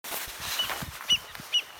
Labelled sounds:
American Avocet (Recurvirostra americana)
- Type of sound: call
- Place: Lagerman Reservoir, Boulder Cty, Colorado, United States
- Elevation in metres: 1600
- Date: 2019-07-31 15:23
- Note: Natural vocalization while bird was flying